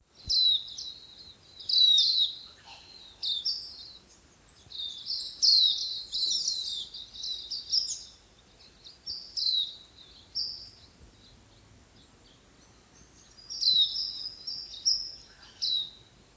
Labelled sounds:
Silvereye (Zosterops lateralis)
- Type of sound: call
- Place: Moina, Kentish Council, Tasmania, Australia
- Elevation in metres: 600
- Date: 2017-03-11 17:55